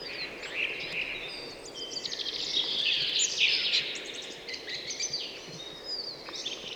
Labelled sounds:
Great Spotted Woodpecker (Dendrocopos major)
- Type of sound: call
- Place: Bellefontaine, Jura, Bourgogne-Franche-Comté, France
- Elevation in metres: 1300
- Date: 2021-04-19 06:30